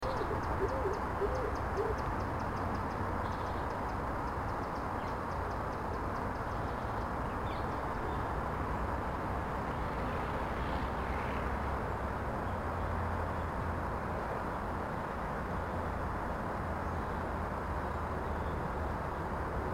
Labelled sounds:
Stock Dove (Columba oenas)
- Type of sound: call, song
- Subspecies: oenas
- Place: Área Metropolitalitana y Corredor del Henares (near Madrid), Madrid, Comunidad de Madrid, Spain
- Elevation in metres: 650
- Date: 2018-08-14 10:00
- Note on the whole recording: A bird calling from an exposed branch high in a tree